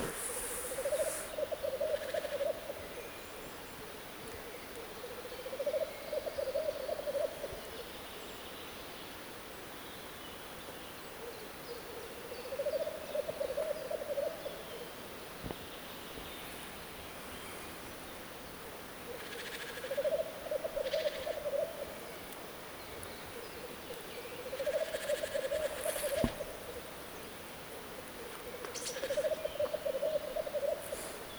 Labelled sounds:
Black Grouse (Lyrurus tetrix)
- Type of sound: song
- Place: Ronneby Municipality, Blekinge County, Sweden
- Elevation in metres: 25
- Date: 2022-04-17 10:30